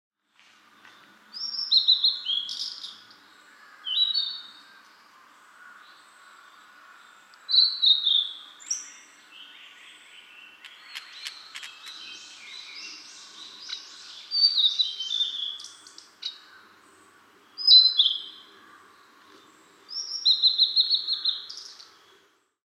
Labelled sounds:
Narcissus Flycatcher (Ficedula narcissina)